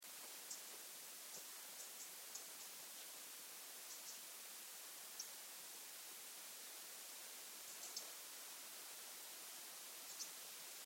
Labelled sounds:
European Robin (Erithacus rubecula)
- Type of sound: call
- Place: bos achter dorp, Vlieland, Netherlands
- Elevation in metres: 0
- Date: 2010-10-03